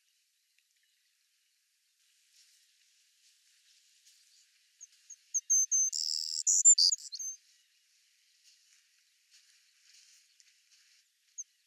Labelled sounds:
Savannah Sparrow (Passerculus sandwichensis)
- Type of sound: song